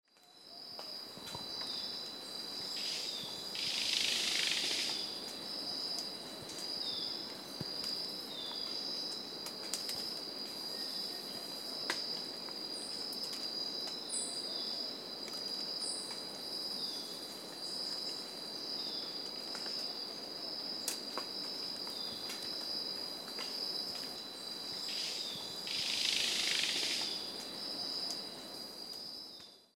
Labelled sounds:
Sickle-winged Guan (Chamaepetes goudotii)
- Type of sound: wing rattle
- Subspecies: tschudii
- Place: Gualaquiza, Morona Santiago, Ecuador
- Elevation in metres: 1600
- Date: 2014-04-17 09:00